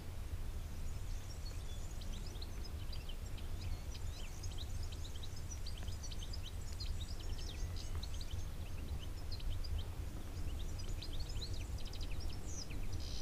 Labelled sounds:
European Goldfinch (Carduelis carduelis)